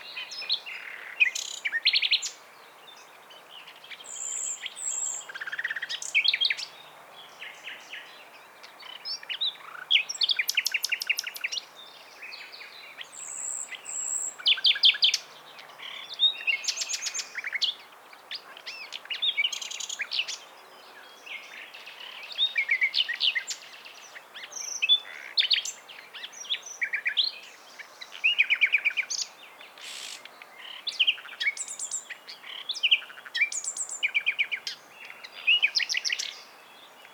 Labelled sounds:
Common Nightingale (Luscinia megarhynchos)
- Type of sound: song